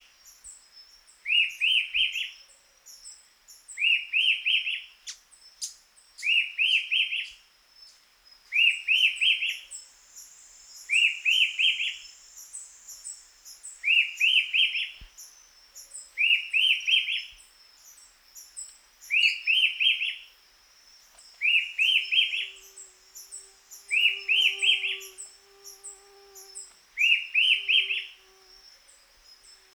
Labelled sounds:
Rufous-tailed Attila (Attila phoenicurus)
- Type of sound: song
- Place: Joinville, Santa Catarina, Brazil
- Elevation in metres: 50
- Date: 2016-10-31 17:54